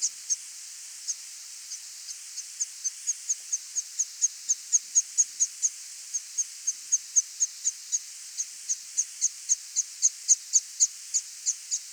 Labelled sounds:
Long-tailed Reed Finch (Donacospiza albifrons)
- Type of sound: call, duet, song, wing sound
- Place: Cambará do Sul, Rio Grande do Sul, Brazil
- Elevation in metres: 1075
- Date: 1997-05-03 7:20